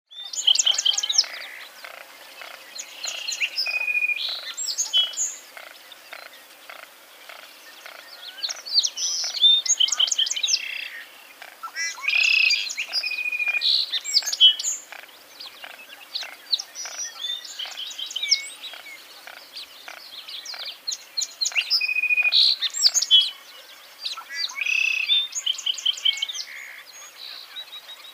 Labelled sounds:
Cinnamon Teal (Spatula cyanoptera)
- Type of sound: call
- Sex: male
- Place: Bowdoin National Wildlife Refuge, Phillips Co., Montana, United States
- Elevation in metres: 700
- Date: 2015-06-03 09:40
- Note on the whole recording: at first it was not obvious it was calling since it didn't move with calls, it then got in water and bobbed its head synchronized with calls, it then briefly acted aggressively towards a Blue-winged Teal while calling and then it continued to call more from water